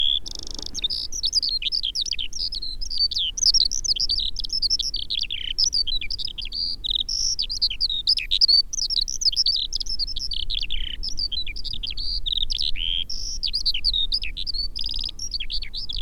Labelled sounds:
Eurasian Skylark (Alauda arvensis)
- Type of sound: song
- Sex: male
- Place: Ryedale District (near Helperthorpe), North Yorkshire, England, United Kingdom
- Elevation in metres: 80
- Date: 2011-05-14 07:31